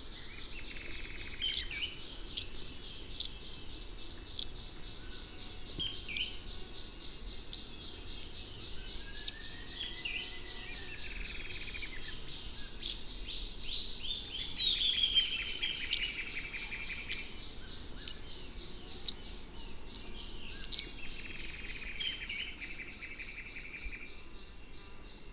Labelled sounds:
Yellow-olive Flatbill (Tolmomyias sulphurescens)